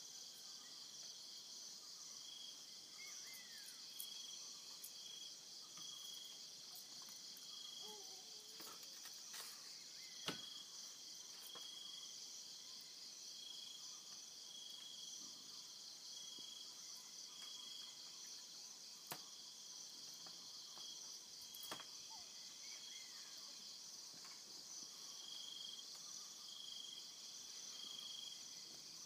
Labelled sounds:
Great Eared Nightjar (Lyncornis macrotis)
- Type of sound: call